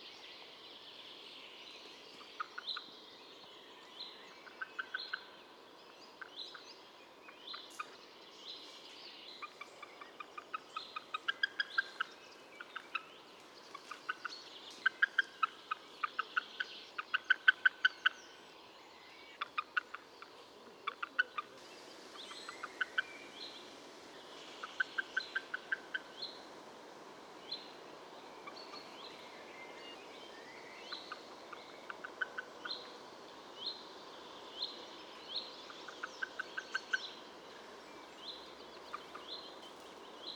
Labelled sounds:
White-tailed Eagle (Haliaeetus albicilla)
- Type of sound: alarm call